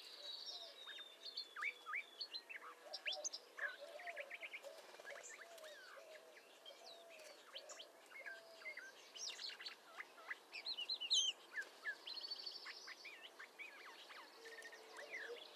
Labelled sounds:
Curve-billed Thrasher (Toxostoma curvirostre)